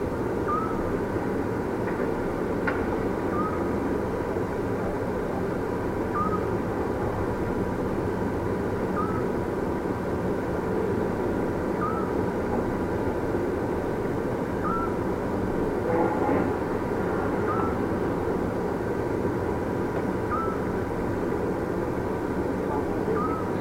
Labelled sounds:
Eurasian Scops Owl (Otus scops)
- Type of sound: song
- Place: Grabels, Hérault, Occitanie, France
- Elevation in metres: 100
- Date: 2021-04-01 23:00